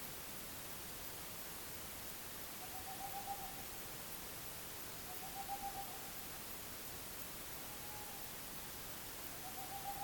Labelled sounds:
Boreal Owl (Aegolius funereus)